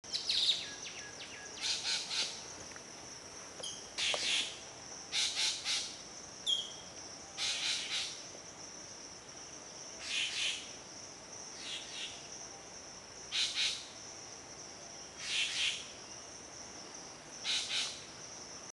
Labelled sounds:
Racket-tailed Treepie (Crypsirina temia)
- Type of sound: call
- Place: Ungaran Timur, Semarang, Jawa Tengah, Indonesia
- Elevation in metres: 200
- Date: 2007-02-20 10:00